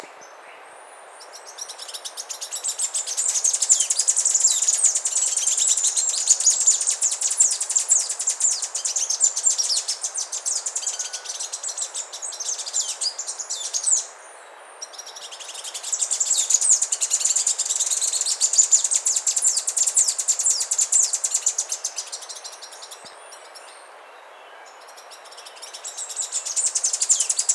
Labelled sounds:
Oleaginous Hemispingus (Sphenopsis frontalis)
- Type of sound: duet, song
- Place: Ibagué, Tolima, Colombia
- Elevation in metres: 2300
- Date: 2020-07-23 08:00